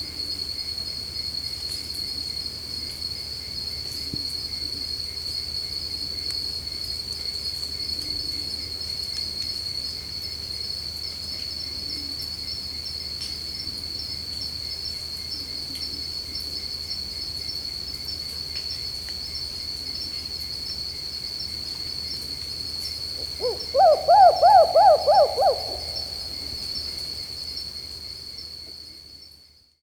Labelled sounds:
Mottled Owl (Strix virgata)